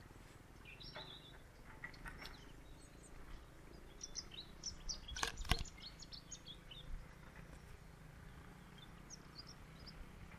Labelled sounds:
Cetti's Warbler (Cettia cetti)
- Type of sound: call, song
- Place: São João das Lampas, Sintra, Lisboa, Portugal
- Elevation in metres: 30
- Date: 2018-10-20 09:00